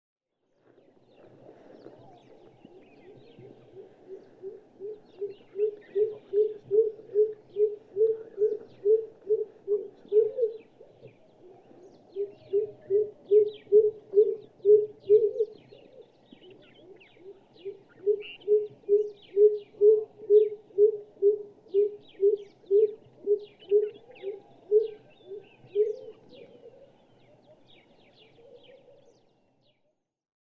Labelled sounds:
Speckled Pigeon (Columba guinea)